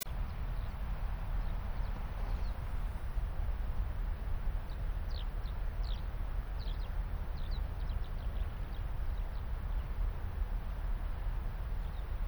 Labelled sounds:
Eurasian Skylark (Alauda arvensis)
- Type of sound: flight call
- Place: Trent (near Località Produttiva I), Provincia di Trento, Trentino-Alto Adige, Italy
- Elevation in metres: 220
- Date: 2016-10-17 18:00
- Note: Little flock